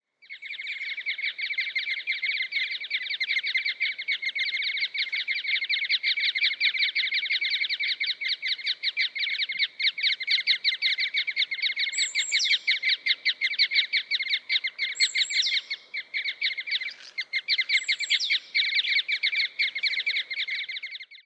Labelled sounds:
Red Crossbill (Loxia curvirostra)
- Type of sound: excitement call
- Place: Bäcksjön, Umeå, Västerbottens län, Sweden
- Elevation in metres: 70
- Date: 2024-03-08 08:00
- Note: SNR 52dB (ISO/ITU). Call type N4/C